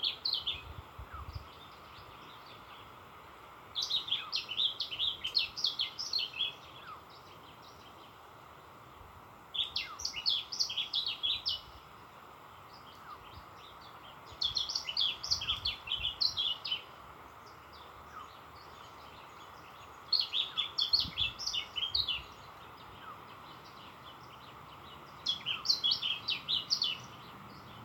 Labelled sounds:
Lemon-bellied Flyrobin (Microeca flavigaster)
- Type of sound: dawn song